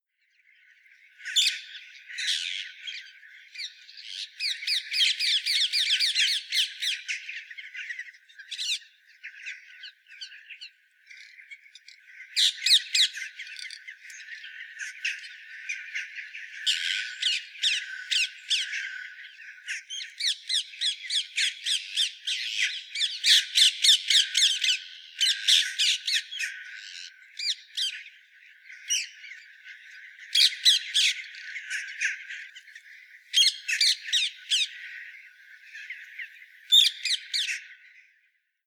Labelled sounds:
Rose-ringed Parakeet (Psittacula krameri)
- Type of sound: call
- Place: KÖ, Düsseldorf, Nordrhein-Westfalen, Germany
- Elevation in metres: 40
- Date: 2017-01-05 17:36
- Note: About 50 Parakeets, 100 Jackdaws and 20 Carrion Crows were sitting in the trees